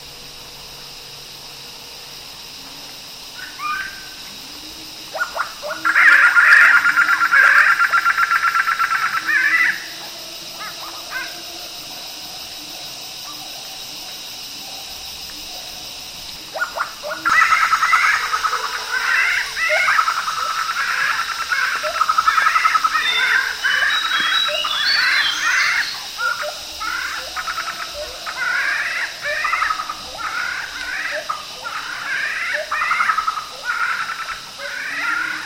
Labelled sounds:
Black Laughingthrush (Melanocichla lugubris)
- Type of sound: call, song
- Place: Fraser's Hill, Pahang, Malaysia
- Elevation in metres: 1200
- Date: 2014-07-27 10:00